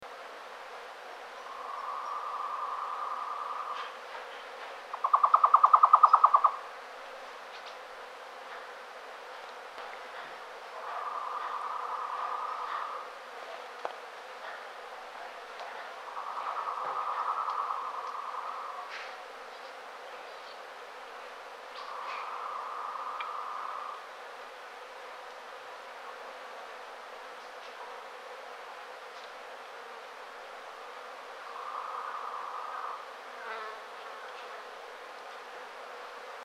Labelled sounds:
Yellow-throated Honeyeater (Nesoptilotis flavicollis)
- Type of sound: song
- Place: Melaleuca, Southwest NP Tas, Australia
- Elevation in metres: 0
- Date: 2015-10-31 10:03